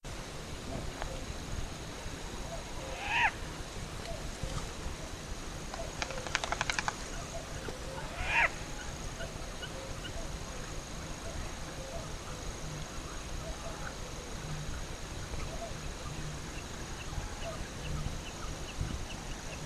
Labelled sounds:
Short-eared Owl (Asio flammeus)
- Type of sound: flight call, wing-claps
- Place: Biebrzański Park Narodowy (near Kopytkowo), augustowski, podlaskie, Poland
- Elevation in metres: 120
- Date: 2015-05-28 22:00